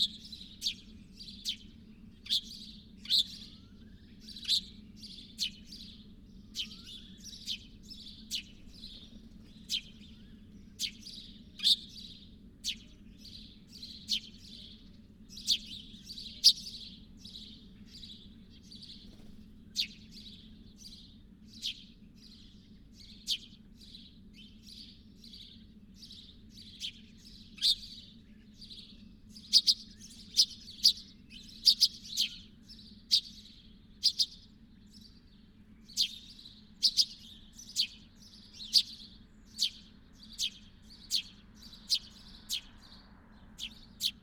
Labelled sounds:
Eurasian Tree Sparrow (Passer montanus)
- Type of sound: call